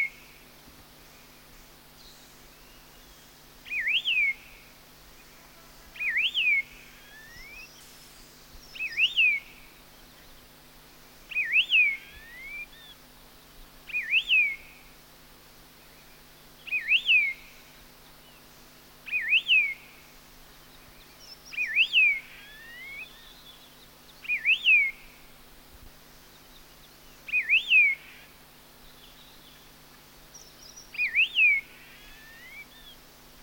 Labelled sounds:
Chestnut-crowned Laughingthrush (Trochalopteron erythrocephalum)
- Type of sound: song